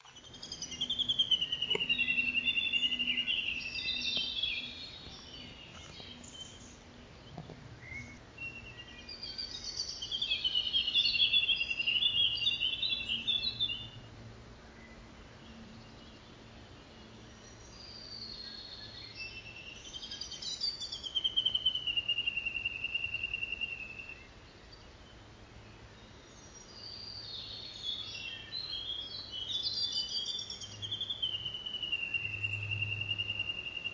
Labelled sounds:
Eurasian Blackcap (Sylvia atricapilla)
- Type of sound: aberrant, song
- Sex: male
- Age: adult
- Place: Arrondissement de Dinant (near Ciney), Province of Namur, Wallonia, Belgium
- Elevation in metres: 280
- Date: 2022-07-16 11:00